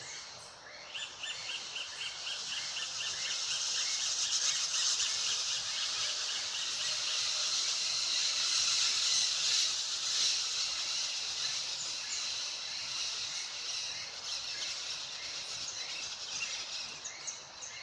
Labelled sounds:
Orange-chinned Parakeet (Brotogeris jugularis)
- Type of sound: song
- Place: El Valle de Antón, Coclé Province, Panama
- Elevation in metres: 600
- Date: 2020-09-30 08:01